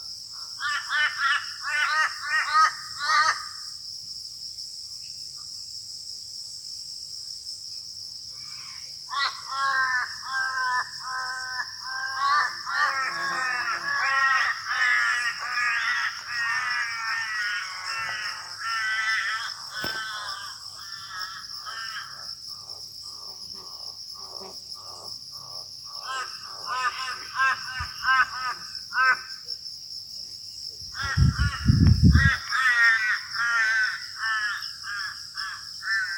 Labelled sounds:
Torresian Crow (Corvus orru)